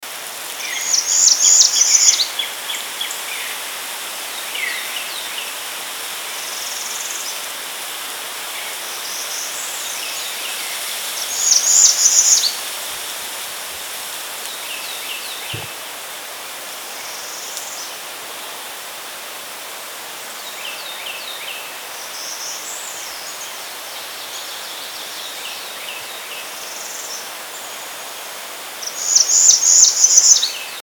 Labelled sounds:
Northern Parula (Setophaga americana)
- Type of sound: song
- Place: Jekyll Island North, United States
- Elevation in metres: 1
- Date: 2010-05-29 17:15
- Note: There are 3 males singing in this recording, all with slight variations in their song